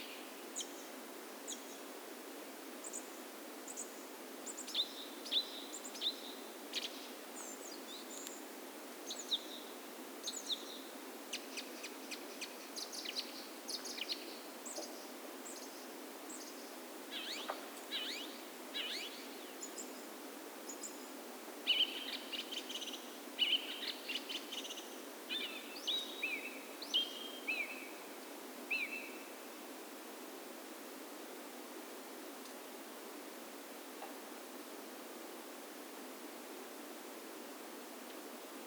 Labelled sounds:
Song Thrush (Turdus philomelos)
- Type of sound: song